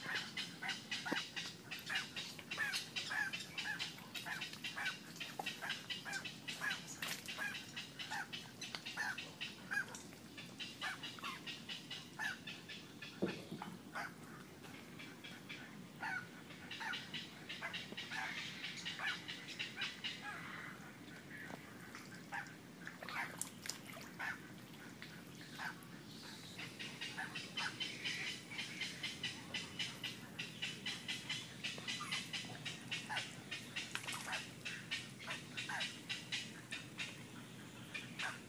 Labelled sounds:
Scarlet Ibis (Eudocimus ruber)
- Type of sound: alarm call
- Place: Joinville, Joinville, Santa Catarina, Brazil
- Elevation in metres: 0
- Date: 2014-12-10 08:00
- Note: on nest